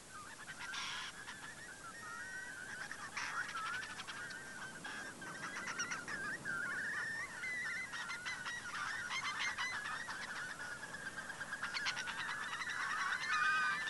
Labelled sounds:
Eurasian Whimbrel (Numenius phaeopus)
- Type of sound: chatter